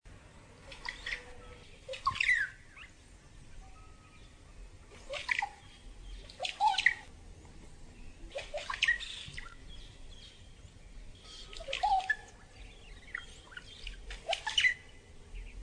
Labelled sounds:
Russet-backed Oropendola (Psarocolius angustifrons)
- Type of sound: song
- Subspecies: oleagineus
- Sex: male
- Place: Parque Nacional Henri Pittier, Aragua, Venezuela
- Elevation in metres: 1600
- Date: 2004-02-28 10:00
- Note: Songs of 2-3 males perched on trees near a feeding table. One male in immature plumage was banded as a juvenile by park researchers